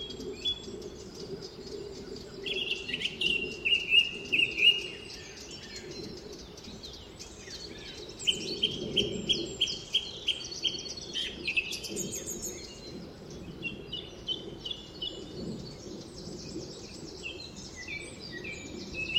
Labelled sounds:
Song Thrush (Turdus philomelos)
- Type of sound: song